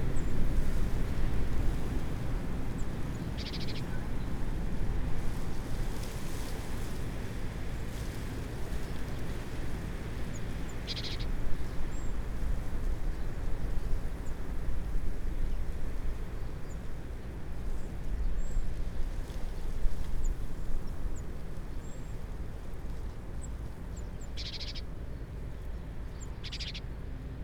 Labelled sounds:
Great Tit (Parus major)
- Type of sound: call